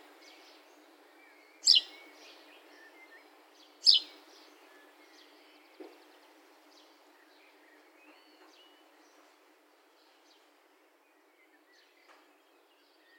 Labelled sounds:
House Sparrow (Passer domesticus)